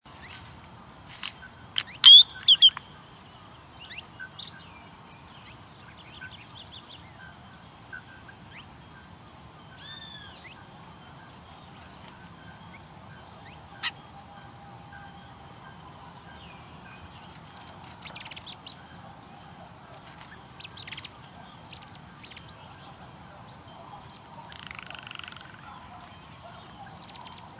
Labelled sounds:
Giant Cowbird (Molothrus oryzivorus)
- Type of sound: song
- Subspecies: oryzivorus
- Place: Reserva Volta Velha, Itapoá, SC, Brazil
- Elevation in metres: 10
- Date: 2002-08-29 10:49
- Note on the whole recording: Cleared area in coastal forest. Single bird at top of tall tree